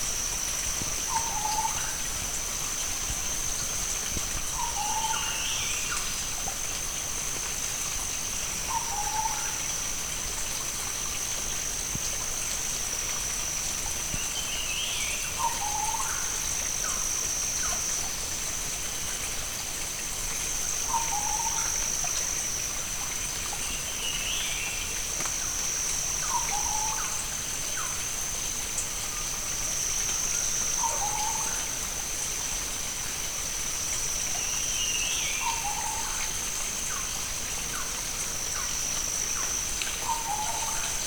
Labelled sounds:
Indian Scimitar Babbler (Pomatorhinus horsfieldii)
- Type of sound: call